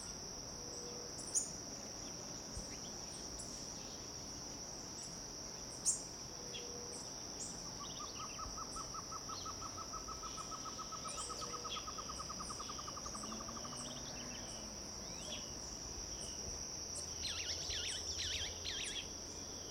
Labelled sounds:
Great Antshrike (Taraba major)
- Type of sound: song